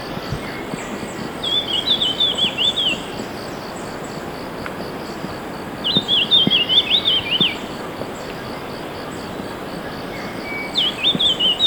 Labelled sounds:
Cream-throated White-eye (Zosterops atriceps)
- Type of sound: song
- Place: Kali Batu Putih, Halmahera, Indonesia
- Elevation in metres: 90
- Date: 1997-08-01